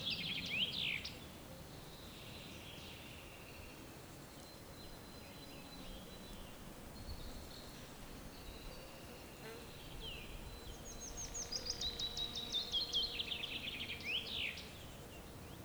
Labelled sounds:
Willow Warbler (Phylloscopus trochilus)
- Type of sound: song